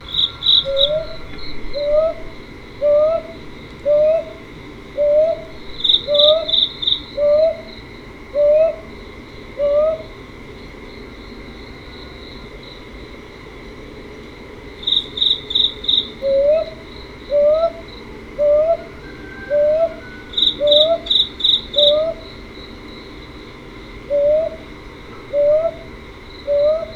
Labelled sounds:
Brown Hawk-Owl (Ninox scutulata)
- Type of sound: call
- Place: Bardez (near Penha de França), North Goa, Goa, India
- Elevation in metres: 40
- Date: 2016-11-27 06:35